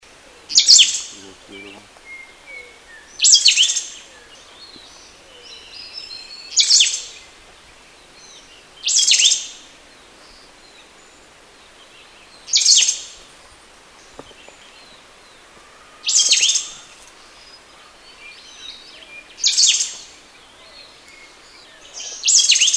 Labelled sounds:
Buff-banded Thicketbird (Cincloramphus bivittatus)
- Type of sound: call, song
- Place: camplong Timor, Indonesia
- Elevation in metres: 110
- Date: 2015-06-20 08:30